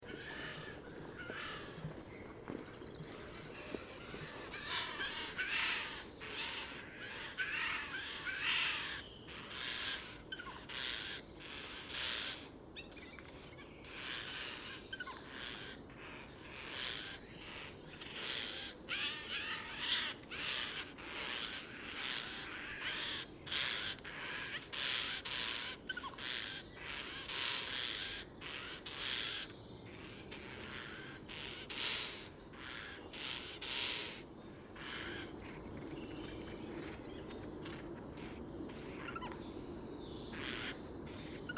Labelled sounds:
Eurasian Jay (Garrulus glandarius)
- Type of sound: song
- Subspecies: rufitergum
- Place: Great Britain (near London), Greater London, England, United Kingdom
- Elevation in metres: 80
- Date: 2019-02-23 08:00